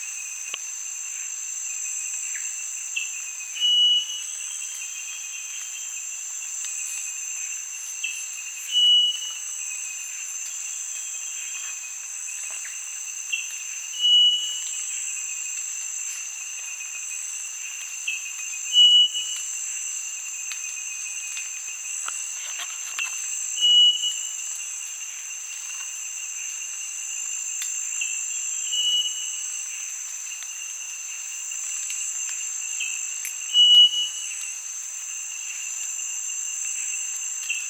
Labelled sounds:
Blackcap Illadopsis (Illadopsis cleaveri)
- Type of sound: song
- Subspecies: cleaveri
- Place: Ankasa Game Reserve, Ghana
- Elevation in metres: 80
- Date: 2018-04-29 07:00
- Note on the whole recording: Single bird calling about 10 meters away in thick woods